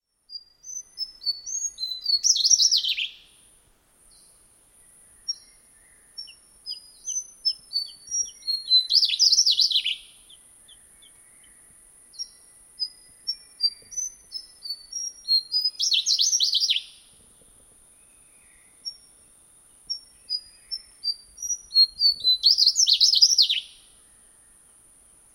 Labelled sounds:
Slaty-bellied Tesia (Tesia olivea)
- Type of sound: song
- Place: Below Bompu Camp Eagles Nest at 1600 m, India
- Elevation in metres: 1600
- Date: 2015-04-04 16:00
- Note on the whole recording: Singing from trackside scrub between Sessni and Bompu. Seen (just!)